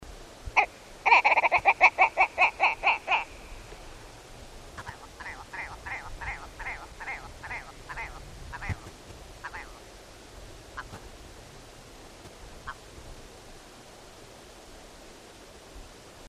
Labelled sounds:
Willow Ptarmigan (Lagopus lagopus)
- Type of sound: song
- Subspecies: alascensis
- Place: West Kantishna Hills, Alaska, United States
- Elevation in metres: 440
- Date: 2011-07-24 03:07
- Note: Flight song. Low-shrub / sedge habitat in the Kantishna Hills with a deep, spongy moss underlayer. Stunted spruce about 200 feet up a shallow slope